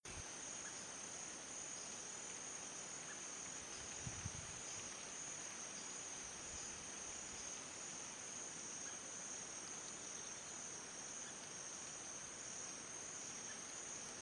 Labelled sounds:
White-tailed Cotinga (Xipholena lamellipennis)
- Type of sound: call
- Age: adult
- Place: Trilha Mata da Lagoa - Carajás, Parauapebas-PA, Pará, Brazil
- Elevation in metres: 700
- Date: 2023-09-11 8:56
- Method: in the hand